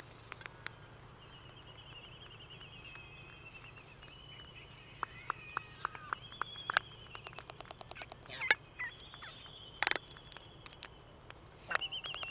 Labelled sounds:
Laysan Albatross (Phoebastria immutabilis)